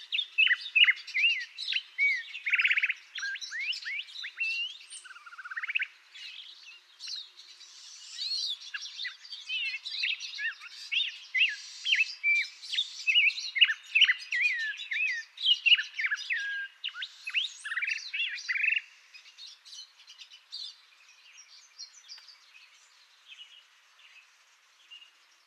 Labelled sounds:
Black-headed Grosbeak (Pheucticus melanocephalus)